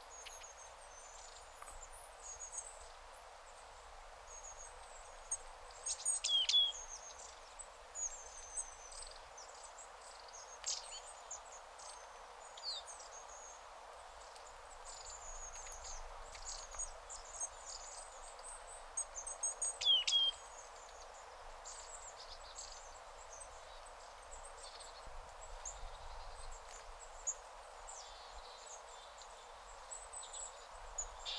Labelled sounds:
Willow Tit (Poecile montanus)